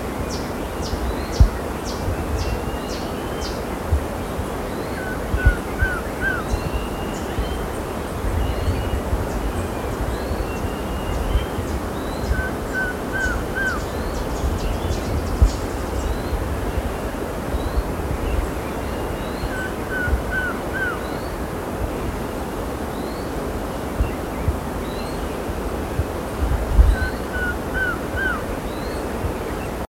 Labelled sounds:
Masked Trogon (Trogon personatus)
- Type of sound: song